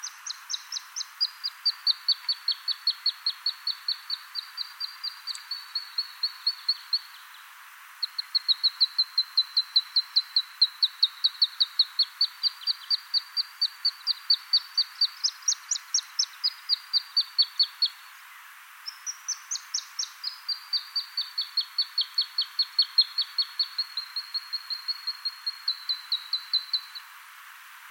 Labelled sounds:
Mountain Robin (Petroica bivittata)
- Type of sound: song
- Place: Pelebaga, Kabupaten Jayawijaya, Papua, Indonesia
- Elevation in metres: 3300
- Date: 2017-10-01 10:00